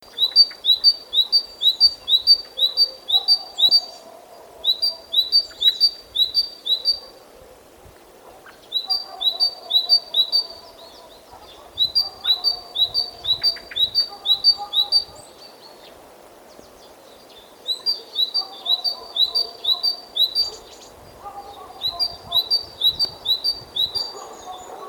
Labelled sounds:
Great Tit (Parus major)
- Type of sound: song
- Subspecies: major
- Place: Kuligow, Mazowieckie region, Poland
- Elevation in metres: 60
- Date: 2009-03-22
- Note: two-note song